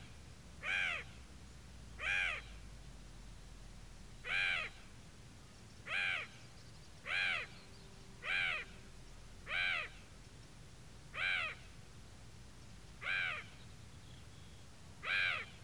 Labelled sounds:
Northern Raven (Corvus corax)
- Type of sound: call